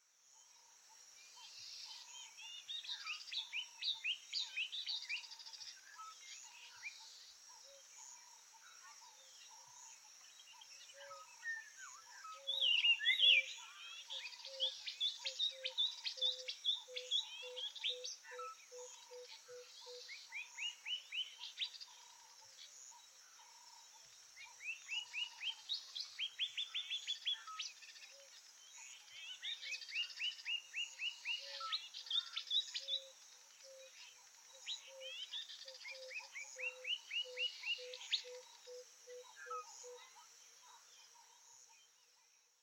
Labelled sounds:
Red-faced Cisticola (Cisticola erythrops)
- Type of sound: song
- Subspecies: lepe
- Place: Nsele, Kinshasa, Congo (Democratic Republic)
- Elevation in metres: 280
- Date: 2016-05-29 07:00